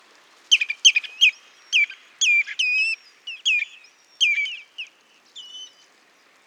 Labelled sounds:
Common Redshank (Tringa totanus)
- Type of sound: aberrant, alarm call, call, flight call, odd call sounding like Spotted Redshank
- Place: Île-de-Sein, Finistère, Bretagne, France
- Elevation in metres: 0
- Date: 2020-09-07 08:00